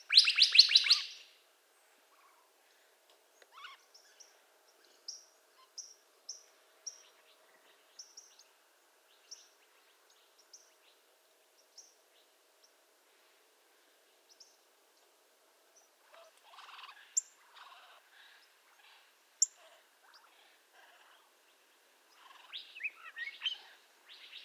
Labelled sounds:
Curve-billed Thrasher (Toxostoma curvirostre)